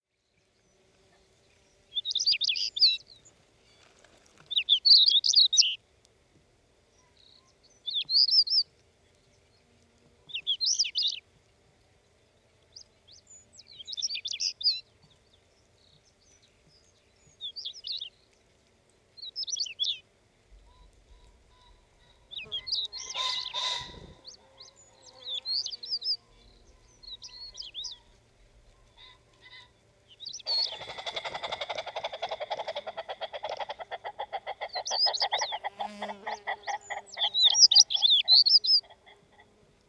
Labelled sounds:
Stejneger's Stonechat (Saxicola stejnegeri)
- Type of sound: song
- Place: Muraviovka Park, Russian Federation
- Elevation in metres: 120
- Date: 2016-05-17 10:59